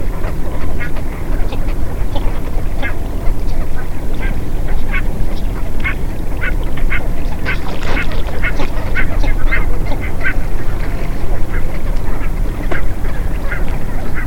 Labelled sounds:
Northern Shoveler (Spatula clypeata)
- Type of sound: call
- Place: Arrondissement d’Ath (near Bernissart), Hainaut, Wallonia, Belgium
- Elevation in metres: 20
- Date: 2021-01-01 17:00